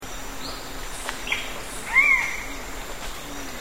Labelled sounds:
Squirrel Cuckoo (Piaya cayana)
- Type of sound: call
- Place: Km 6 on road to Warnes, Riberalta, Beni, Bolivia
- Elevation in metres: 135
- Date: 1994-04-03 9:30